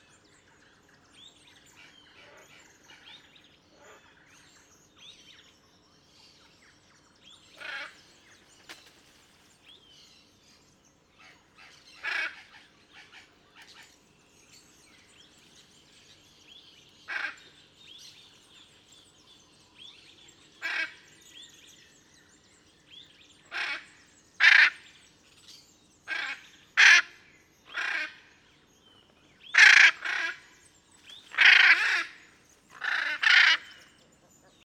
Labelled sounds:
Hyacinth Macaw (Anodorhynchus hyacinthinus)
- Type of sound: call